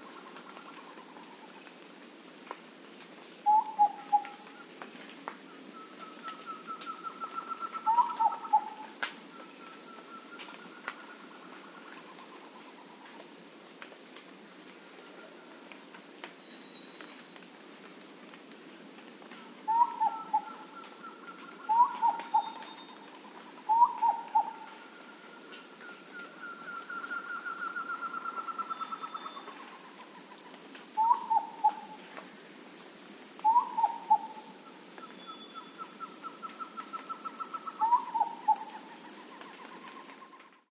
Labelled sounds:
Dusky Pigeon (Patagioenas goodsoni)
- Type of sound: song